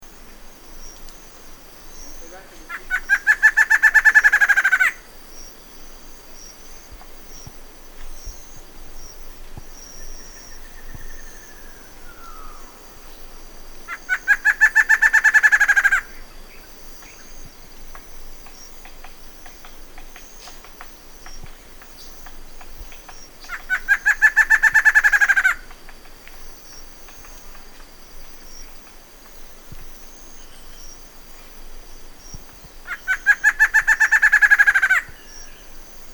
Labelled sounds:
Chestnut-backed Antshrike (Thamnophilus palliatus)
- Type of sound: canto
- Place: Mata do Passarinho, Macarani-BA, Bahia, Brazil
- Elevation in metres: 680
- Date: 2016-09-07 16:55
- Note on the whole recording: remarks:Macho adulto; habitat:Mata Atlântica; recorder:Sony PCM-M10; microphone:Sennheiser ME-066; volume setting:6.; weather:Ensolarado